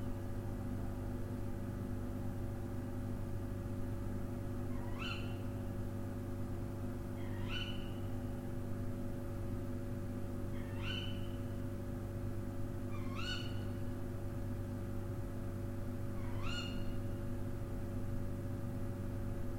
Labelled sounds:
Tawny Owl (Strix aluco)
- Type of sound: call